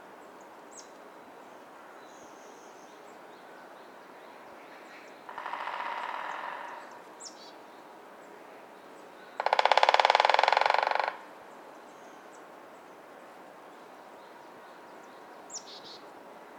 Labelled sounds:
White-backed Woodpecker (Dendrocopos leucotos)
- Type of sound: drumming
- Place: 관악산공원 나들이숲 (near Seoul), Seoul, South Korea
- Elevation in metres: 70
- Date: 2020-03-07 07:09